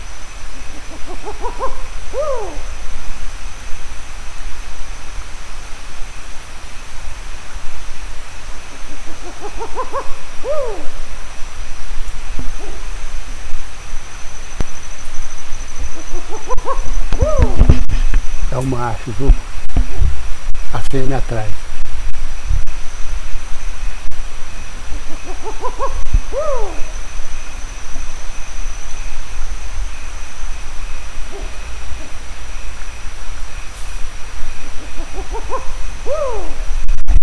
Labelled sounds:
Black-banded Owl (Strix huhula)
- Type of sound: alarm call, song
- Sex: female, male
- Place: Av. Barao Do Rio Branco (07585) (near Aparecida de Goiânia), Aparecida de Goiânia, Goiás, Brazil
- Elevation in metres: 850
- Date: 2022-05-14 04:00